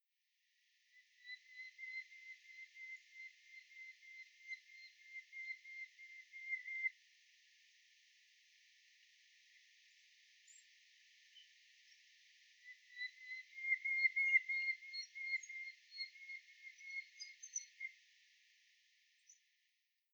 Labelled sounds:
Peregrine Falcon (Falco peregrinus)
- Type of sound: flight call
- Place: Bressolles, Allier, Auvergne, France
- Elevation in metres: 220
- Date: 2015-07-24 15:13